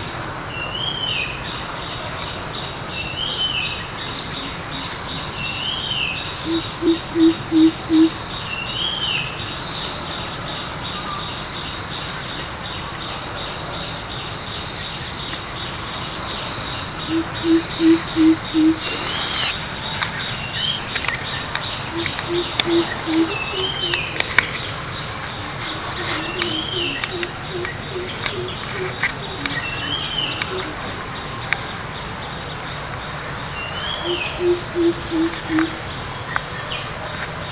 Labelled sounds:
Greater Coucal (Centropus sinensis)
- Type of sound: song